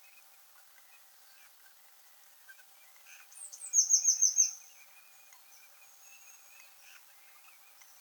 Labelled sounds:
Eurasian Blue Tit (Cyanistes caeruleus)
- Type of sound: call
- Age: adult
- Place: Tacumshin Lake (East End), County Wexford, Ireland
- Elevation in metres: 0
- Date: 2024-02-25 07:00